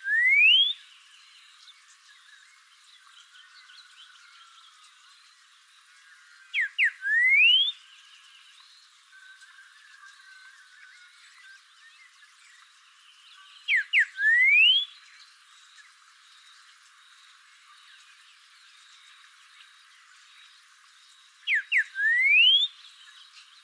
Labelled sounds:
Cinnamon-bellied Saltator (Saltator grandis)